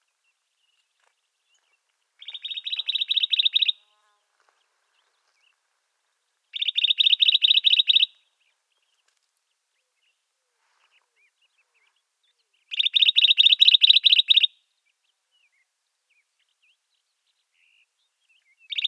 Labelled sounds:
Juniper Titmouse (Baeolophus ridgwayi)